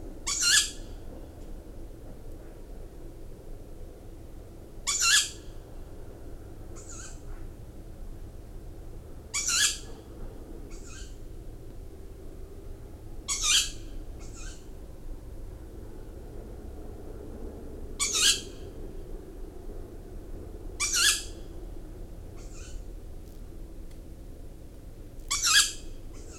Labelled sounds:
Tawny Owl (Strix aluco)
- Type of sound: begging call